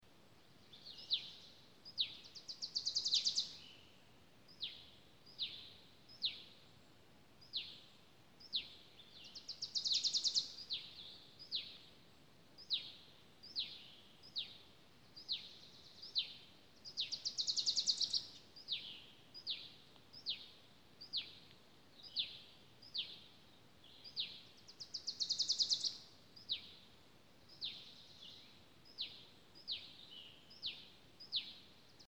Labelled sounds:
Hutton's Vireo (Vireo huttoni)
- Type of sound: call
- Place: Highlands (near Victoria), Capital, British Columbia, Canada
- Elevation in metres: 220
- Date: 2019-05-18 10:50